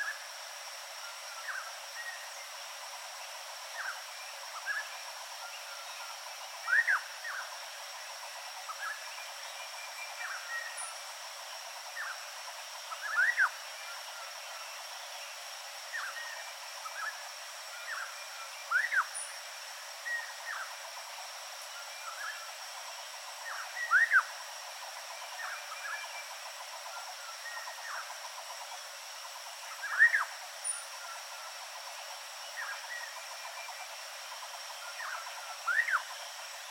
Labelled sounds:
Grey-sided Scimitar Babbler (Erythrogenys swinhoei)
- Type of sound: song